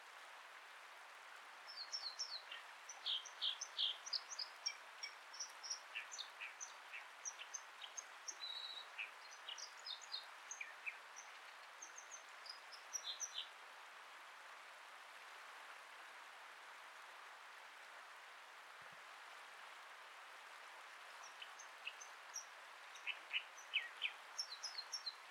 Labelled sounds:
White-throated Dipper (Cinclus cinclus)
- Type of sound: call, song
- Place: Stari Grad Sarajevo (near Sarajevo), Kanton Sarajevo, Federacija Bosne i Hercegovine, Bosnia Herzegovina
- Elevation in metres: 550
- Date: 2018-02-17 09:30